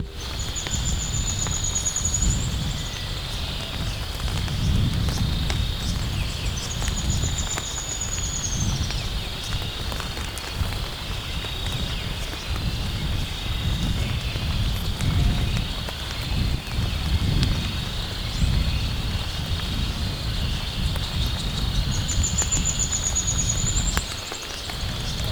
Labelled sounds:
Ash-browed Spinetail (Cranioleuca curtata)
- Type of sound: song
- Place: Plataforma, San Martin, Peru
- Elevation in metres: 1600
- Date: 2022-11-11 07:00